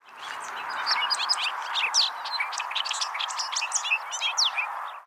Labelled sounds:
Bobolink (Dolichonyx oryzivorus)
- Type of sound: song
- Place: Carpenter Ranch, Routt County, Colorado, United States
- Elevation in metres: 2000
- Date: 2017-06-01 17:04
- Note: Natural vocalization of three males singing in a wet native grass field